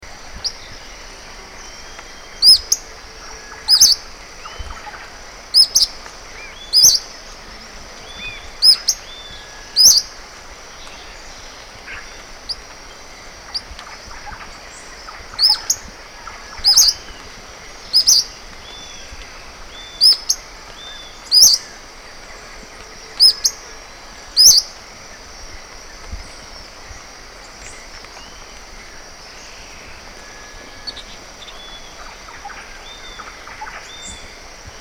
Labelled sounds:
Yellow-olive Flatbill (Tolmomyias sulphurescens)
- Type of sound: song
- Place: Pacajá, Pacajá, Pará, Brazil
- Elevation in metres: 110
- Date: 2015-01-28 08:00